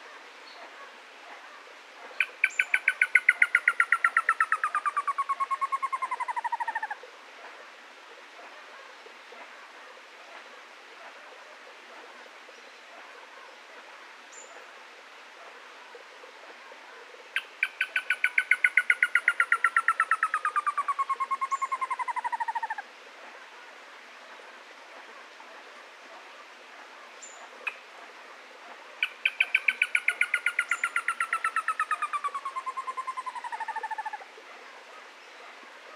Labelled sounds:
Slaty Bristlefront (Merulaxis ater)
- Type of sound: song